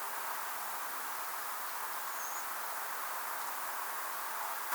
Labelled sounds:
Redwing (Turdus iliacus)
- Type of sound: flight call, nocturnal flight call
- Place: Arnhem, Arnhem, Gelderland, Netherlands
- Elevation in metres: 10
- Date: 2019-03-09 19:58